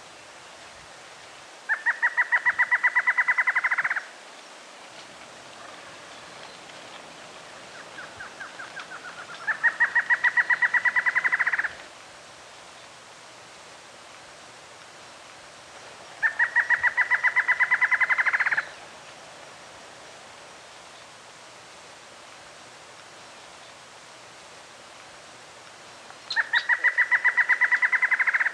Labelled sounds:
Planalto Slaty Antshrike (Thamnophilus pelzelni)
- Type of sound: song